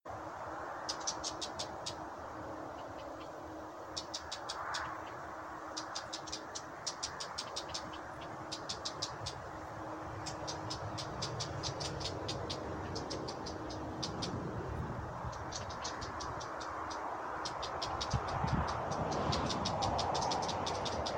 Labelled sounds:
Red-backed Shrike (Lanius collurio)
- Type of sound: alarm call
- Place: Kupina, Općina Oprisavci, Brodsko-posavska županija, Croatia
- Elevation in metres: 80
- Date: 2021-07-20 18:30